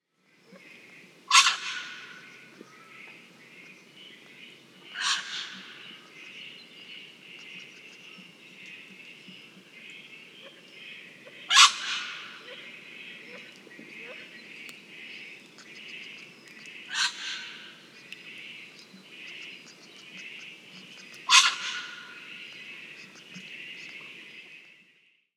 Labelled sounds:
Red Wattlebird (Anthochaera carunculata)
- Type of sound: call
- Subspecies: woodwardi
- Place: Congelin Dam, Dryandra Woodland, Western Australia, Australia
- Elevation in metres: 280
- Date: 2017-07-25 07:30